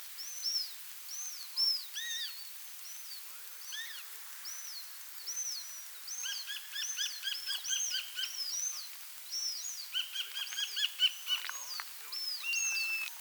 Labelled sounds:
Western Marsh Harrier (Circus aeruginosus)
- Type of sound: alarm call, begging call, call
- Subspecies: aeruginosus
- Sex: female
- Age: adult, juvenile
- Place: Gemeinde Gols (near Neusiedl am See), Neusiedl am See District, Burgenland, Austria
- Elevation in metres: 120
- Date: 2022-08-02 17:10
- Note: High Pass Filter: 1,5 kHz Begging calls and calls by female adult & three recently fledgling birds